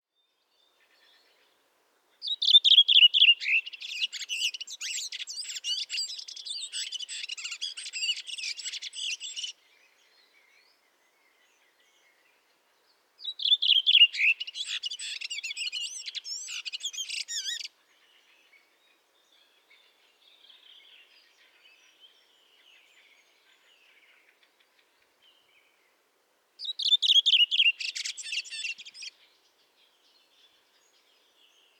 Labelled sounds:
Redwing (Turdus iliacus)
- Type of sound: call, song
- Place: Sandvika, Lierne, Trøndelag, Norway
- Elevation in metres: 480
- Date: 2021-05-12 12:30